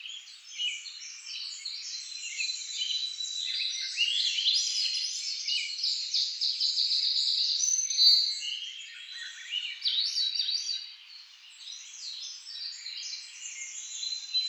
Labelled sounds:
Swainson's Thrush (Catharus ustulatus)
- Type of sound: song